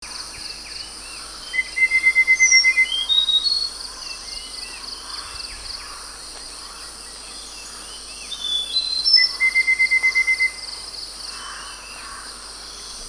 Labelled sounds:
Rufous-fronted Babbler (Cyanoderma rufifrons)
- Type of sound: song
- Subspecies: poliogaster
- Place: Banding Dam area, logging road, Perak, Malaysia
- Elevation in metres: 322
- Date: 2010-08-31